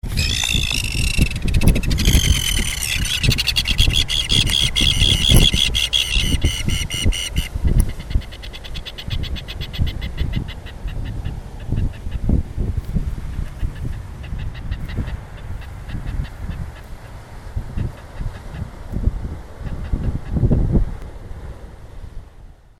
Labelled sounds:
Red-billed Tropicbird (Phaethon aethereus)
- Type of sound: call
- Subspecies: mesonauta
- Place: PN des Iles de la Madeleine, Senegal
- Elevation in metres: 20
- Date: 2013-02-17 11:00
- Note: Calls by two adults on nest